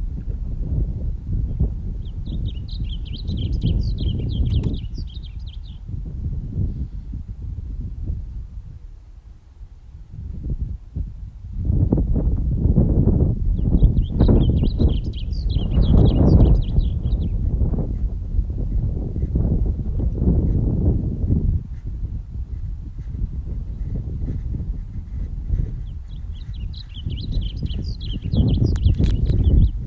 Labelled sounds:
Blue Grosbeak (Passerina caerulea)
- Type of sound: song